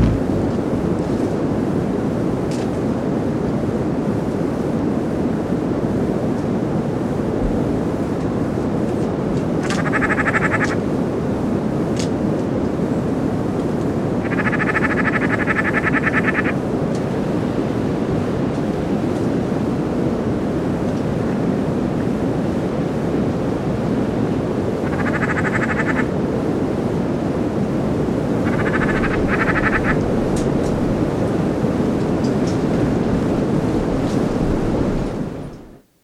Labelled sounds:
Yellow-billed Cacique (Amblycercus holosericeus)
- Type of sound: call